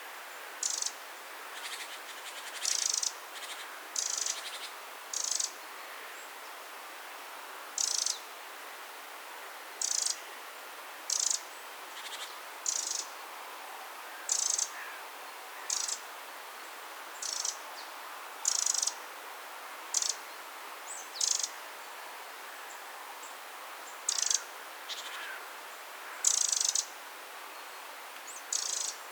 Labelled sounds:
Eurasian Wren (Troglodytes troglodytes)